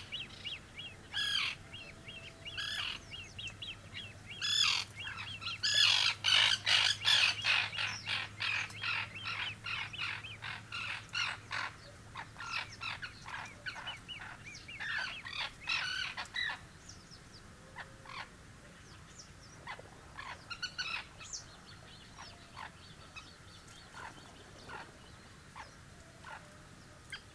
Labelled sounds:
Common Tern (Sterna hirundo)